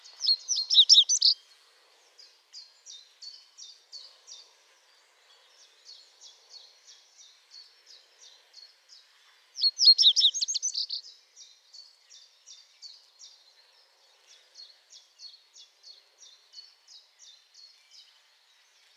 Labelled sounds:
Common Reed Bunting (Emberiza schoeniclus)
- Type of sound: song
- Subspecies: schoeniclus
- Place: Les Bréviaires, Yvelines, Île-de-France, France
- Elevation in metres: 170
- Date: 2019-03-30 07:00